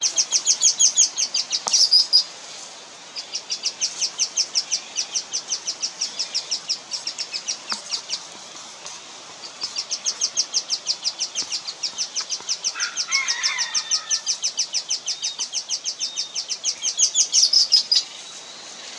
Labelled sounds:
Marquesan Monarch (Pomarea mendozae)
- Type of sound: begging call, call
- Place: Southern Group, Marquesas Islands, France
- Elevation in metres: 220
- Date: 2018-09-30 10:00
- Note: A young beging then brief call of a male around 2 s and 13 s the last call